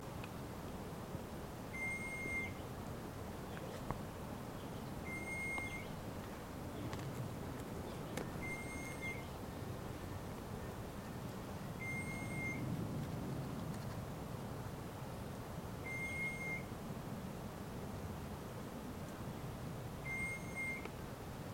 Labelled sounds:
Bicolored Antpitta (Grallaria rufocinerea)
- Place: Paramo Sonson.Sonson. Antioquia., Colombia
- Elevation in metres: 2800
- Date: 2007-03-12 8:20